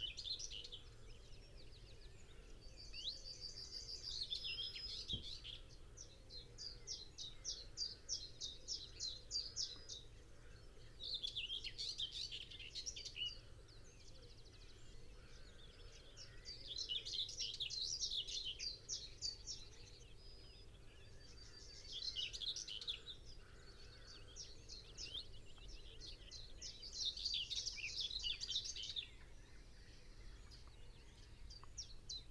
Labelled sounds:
Common Chiffchaff (Phylloscopus collybita)